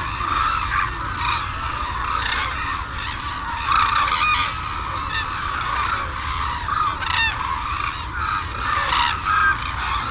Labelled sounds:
Hooded Crane (Grus monacha)